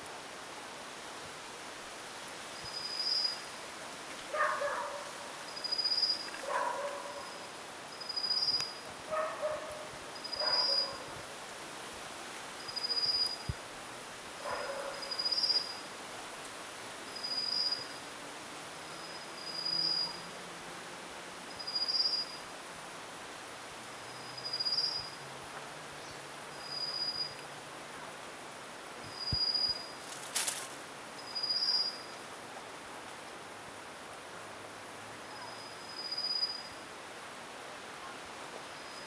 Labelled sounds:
Rufous-faced Warbler (Abroscopus albogularis)